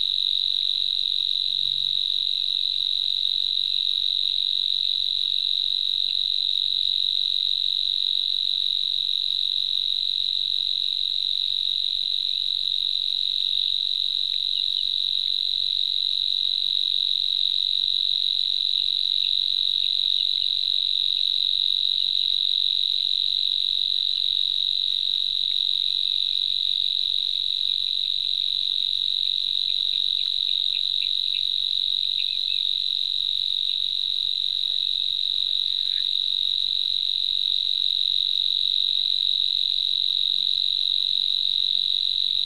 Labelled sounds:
Savi's Warbler (Locustella luscinioides)
- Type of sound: song